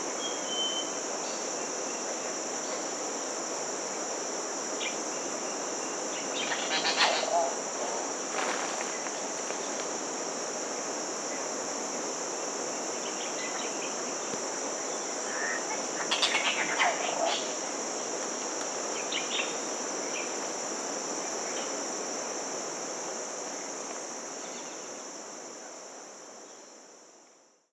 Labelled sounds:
Red-bearded Bee-eater (Nyctyornis amictus)
- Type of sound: call